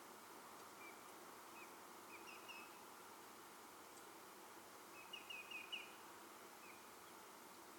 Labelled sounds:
Common Greenshank (Tringa nebularia)
- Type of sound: nocturnal flight call
- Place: Coulaines, Sarthe, Pays de la Loire, France
- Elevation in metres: 50
- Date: 2020-08-31 05:00